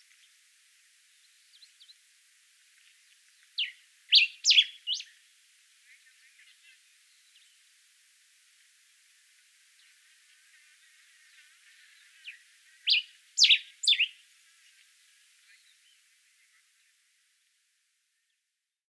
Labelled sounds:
Diuca Finch (Diuca diuca)